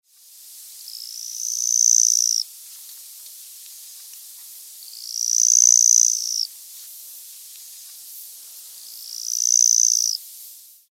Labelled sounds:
Bay-capped Wren-Spinetail (Spartonoica maluroides)
- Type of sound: song
- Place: Mar Chiquita, Buenos Aires, Argentina
- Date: 2006-01-28